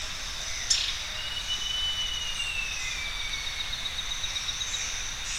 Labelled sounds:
Sharpbill (Oxyruncus cristatus)
- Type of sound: song
- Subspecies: cristatus
- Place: Boa Nova humid area, Bahia, Brazil
- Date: 2004-02-06 06:30
- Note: ID certainty 90%. (Archiv. tape 308 side B track 23 seq. B)